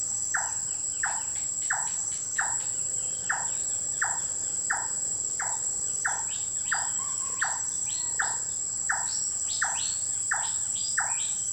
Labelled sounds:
Large-tailed Nightjar (Caprimulgus macrurus)
- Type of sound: song
- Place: Hutan Simpan Banjar Utara, Tanjung Karang, Selangor, Malaysia
- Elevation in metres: 0
- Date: 2020-03-23 07:00